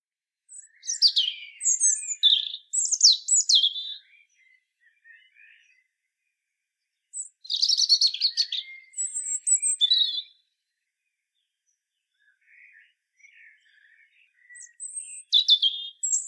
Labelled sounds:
European Robin (Erithacus rubecula)
- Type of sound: song
- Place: Essen-Werden, Ruhrgebiet, Nordrhein-Westfalen, Germany
- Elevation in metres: 90
- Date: 2017-02-18 07:10